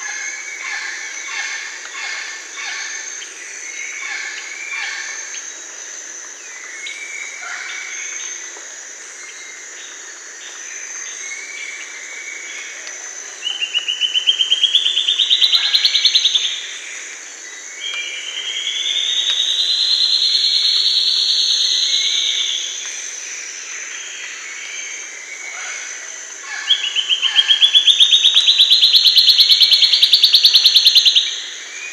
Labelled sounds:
Silvered Antbird (Sclateria naevia)
- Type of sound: song